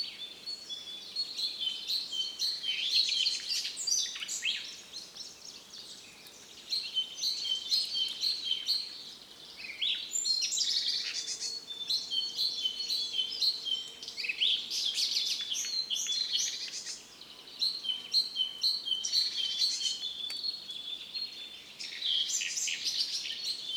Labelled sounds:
Great Tit (Parus major)
- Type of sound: song